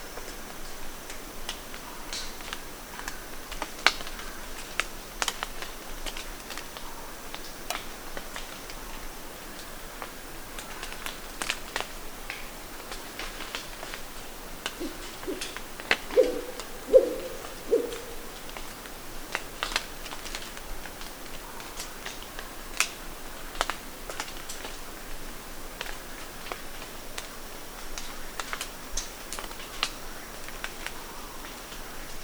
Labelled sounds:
Mottled Owl (Strix virgata)
- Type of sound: song